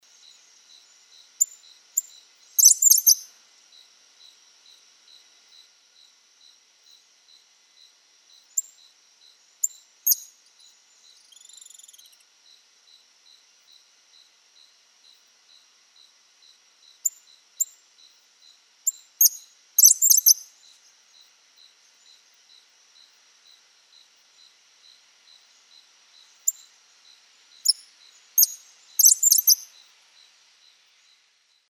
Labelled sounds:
Cattle Tyrant (Machetornis rixosa)
- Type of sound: dawn song
- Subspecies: rixosa
- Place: Estância, state of Sergipe, Brazil
- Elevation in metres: 30
- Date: 2001-11-10 04:29
- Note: Before dawn. Singing in a palm tree in front of our hotel in town